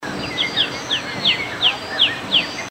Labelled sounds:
Green-throated Sunbird (Chalcomitra rubescens)
- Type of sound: call
- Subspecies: crossensis
- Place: Mankon Sacred Forest, Mankon, Cameroon
- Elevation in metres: 1100
- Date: 2012-04-03